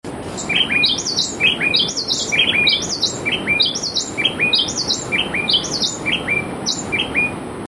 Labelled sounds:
Riverside Wren (Cantorchilus semibadius)
- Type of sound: song
- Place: Punta Burica, Chiriqui, Panama
- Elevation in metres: 50
- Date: 2006-05-14 9:00